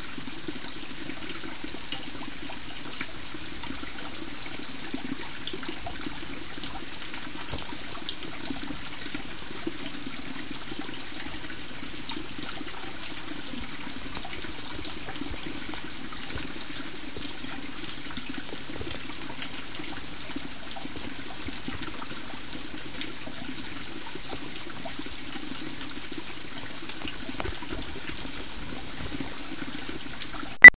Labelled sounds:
Golden-crowned Tanager (Iridosornis rufivertex)
- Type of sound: call